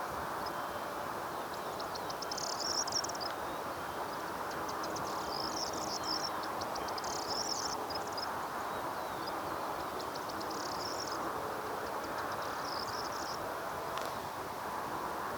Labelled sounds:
Corn Bunting (Emberiza calandra)
- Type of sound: song